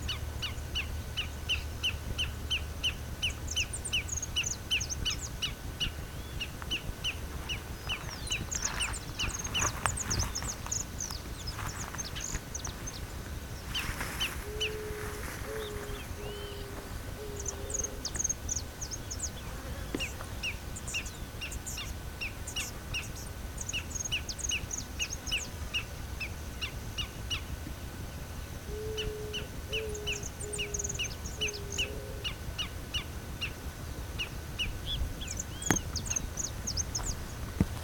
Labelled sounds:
Lesser Yellowlegs (Tringa flavipes)